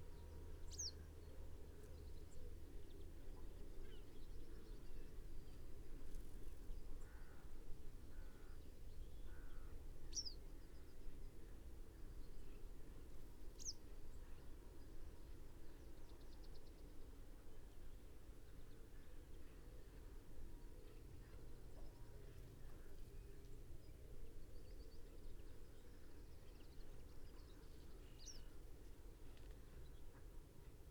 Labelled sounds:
Western Yellow Wagtail (Motacilla flava)